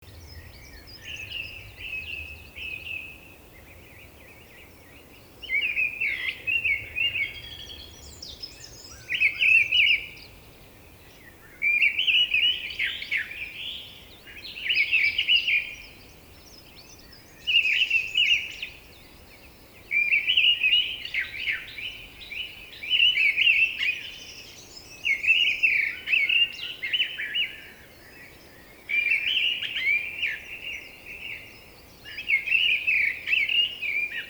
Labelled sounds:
Mistle Thrush (Turdus viscivorus)
- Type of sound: song
- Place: Treschenu-Creyers, Drome, Rhone-Alpes, France
- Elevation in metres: 1600
- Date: 2013-06-04 13:30
- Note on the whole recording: micro nu